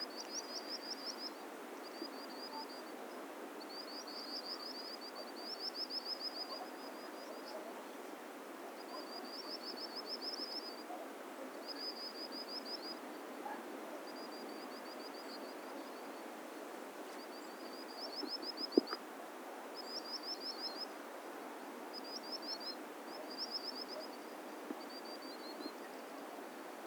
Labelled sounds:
Common Sandpiper (Actitis hypoleucos)
- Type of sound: call, song
- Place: Vila Nova de Cacela (near Cacela Velha), Vila Real de Santo António, Faro, Portugal
- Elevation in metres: 0
- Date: 2019-10-20 18:57